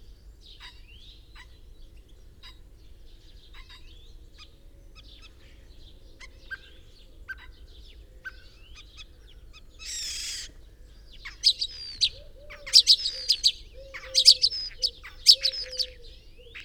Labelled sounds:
Common Starling (Sturnus vulgaris)